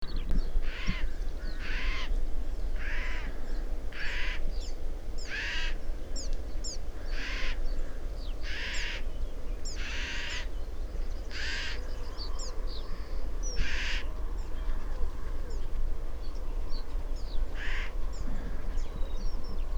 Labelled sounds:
Eurasian Jay (Garrulus glandarius)
- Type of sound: flight call
- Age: adult
- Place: Bazoncourt, Moselle, Grand Est, France
- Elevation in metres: 220
- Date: 2020-04-12 10:30